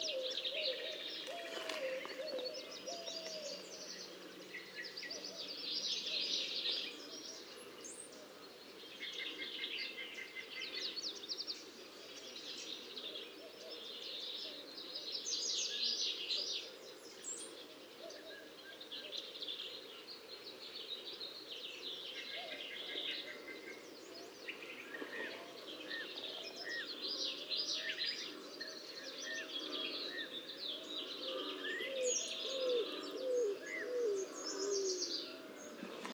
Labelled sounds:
Greater Roadrunner (Geococcyx californianus)
- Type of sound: song